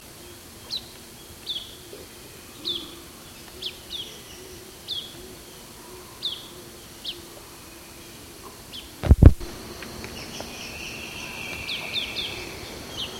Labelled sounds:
Ashy-bellied White-eye (Zosterops citrinella)
- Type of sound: call
- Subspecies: albiventris
- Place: Wulur, Damar Island, Southwest Maluku, Indonesia
- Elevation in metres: 240
- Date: 2001-09-02 09:00